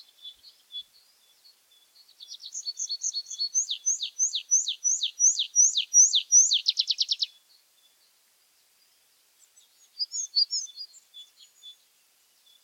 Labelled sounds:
Semicollared Flycatcher (Ficedula semitorquata)
- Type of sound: song